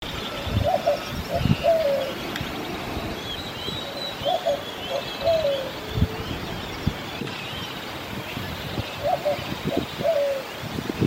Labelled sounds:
White-winged Dove (Zenaida asiatica)
- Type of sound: song
- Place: Parita District, Parita, Herrera Province, Panama
- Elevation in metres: 30
- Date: 2019-02-24 14:30
- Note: I used software to normalize and remove talk and other unwanted sounds. The bird was seen in a dry environment, in a small hill with spine bushes, rocks and dust (Parque Nacional Sarigua). Several birds were vocalizing in the trees at 1.6m to 1.8m from the ground. Some of them were foraging on the ground